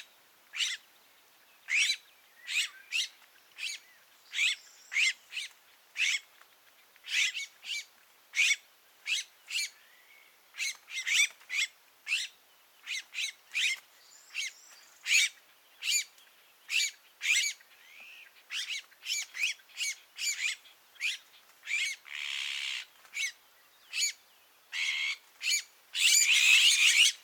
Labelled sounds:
Iberian Magpie (Cyanopica cooki)